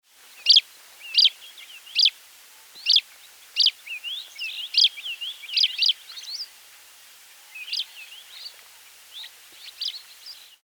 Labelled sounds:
Red-capped Lark (Calandrella cinerea)
- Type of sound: flight call
- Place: Chimfunshi (floodplain), Lufwanyama, Copperbelt Province, Zambia
- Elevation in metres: 1300
- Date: 2022-07-05 15:00